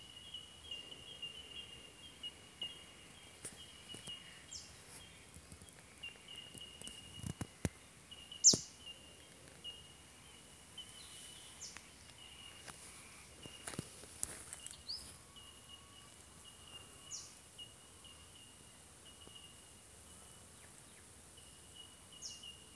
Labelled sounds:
Bell Miner (Manorina melanophrys)
- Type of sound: call